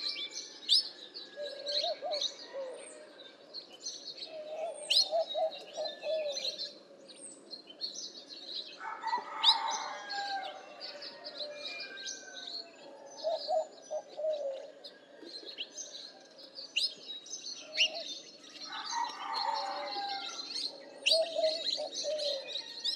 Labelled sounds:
White-winged Dove (Zenaida asiatica)